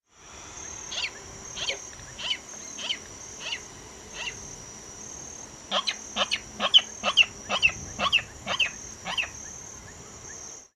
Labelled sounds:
Spotted Rail (Pardirallus maculatus)
- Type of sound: call
- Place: Tarapoto, San Martín, Peru
- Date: 2008-01-01 18:45
- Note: ID certainty 100%. (Archiv. tape 524 side A track 162 seq. A)